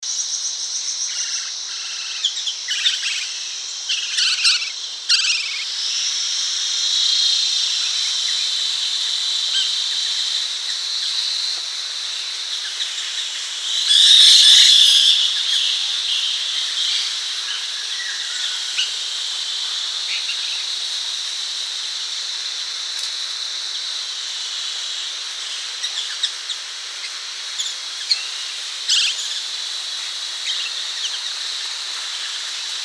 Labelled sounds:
White-throated Laughingthrush (Pterorhinus albogularis)
- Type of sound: call
- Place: Yongkola Highway at 1900m, Bhutan
- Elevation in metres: 1900
- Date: 2019-11-16 08:59
- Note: A flock of four birds, rather distant and with cicadas between us